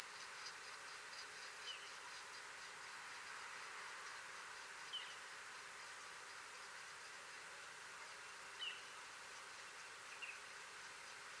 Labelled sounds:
Ruddy Turnstone (Arenaria interpres)
- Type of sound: nocturnal flight call
- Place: Nantes, Loire-Atlantique, Pays de la Loire, France
- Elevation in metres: 40
- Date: 2021-08-21 2:15